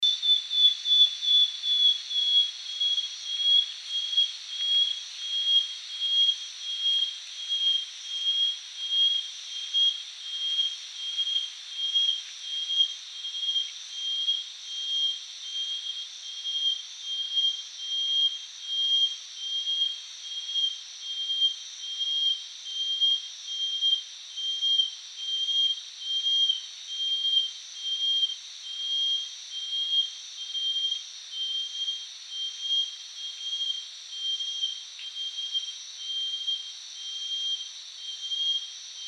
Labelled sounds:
Yellow-breasted Tailorbird (Orthotomus samarensis)
- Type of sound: almost full song (first few notes missing), song
- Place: Near waterfall trail, Samar National Park, Eastern Visayas, Philippines
- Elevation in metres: 190
- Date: 2020-02-26 10:11